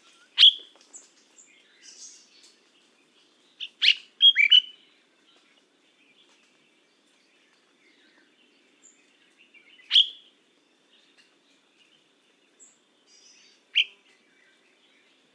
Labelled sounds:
Chestnut Bulbul (Hemixos castanonotus)
- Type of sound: call